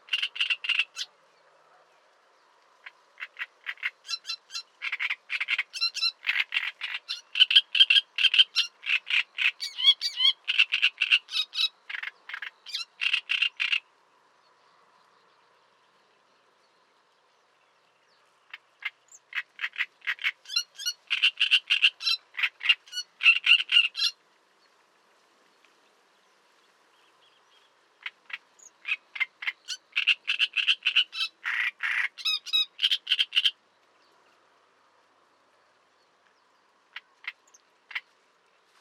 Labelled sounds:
Great Reed Warbler (Acrocephalus arundinaceus)
- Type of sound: song